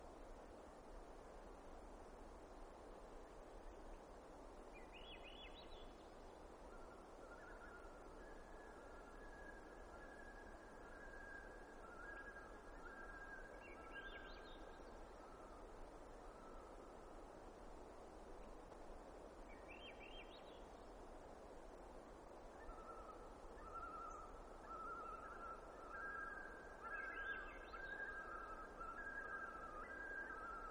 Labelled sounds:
Common Loon (Gavia immer)
- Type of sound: call
- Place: Walker Lake North, Alaska, United States
- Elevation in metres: 214
- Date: 2014-07-07